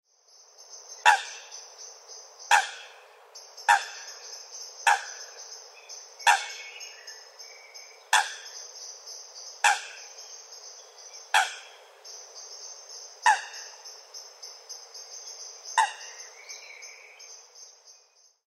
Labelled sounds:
Eurasian Coot (Fulica atra)
- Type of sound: call
- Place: Haagse Bos W, Den Haag, ZH, Netherlands
- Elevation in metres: 0
- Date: 2013-06-19 21:50
- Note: The one that attacked Moorhen XC139193. Recording distance c. 15 m